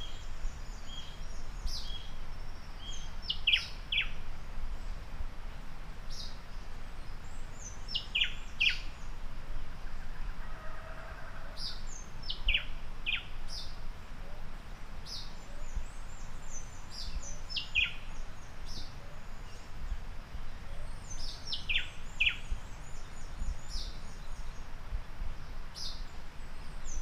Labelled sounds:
Buff-breasted Wren (Cantorchilus leucotis)
- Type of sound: call